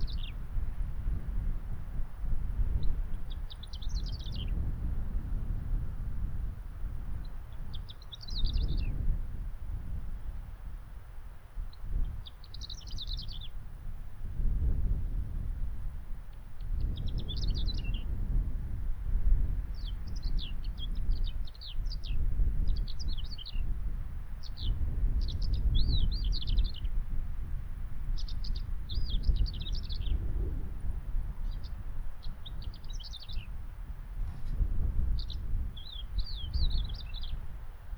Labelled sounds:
Greater Short-toed Lark (Calandrella brachydactyla)
- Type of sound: song